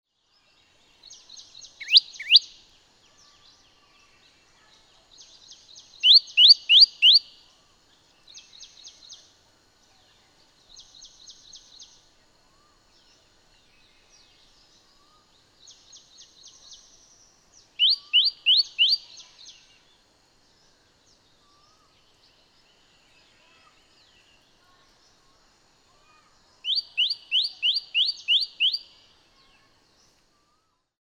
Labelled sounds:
Common Tailorbird (Orthotomus sutorius)
- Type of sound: song
- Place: Wildlife Institute of India Campus, Uttarakhand, India
- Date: 2019-04-13 6:20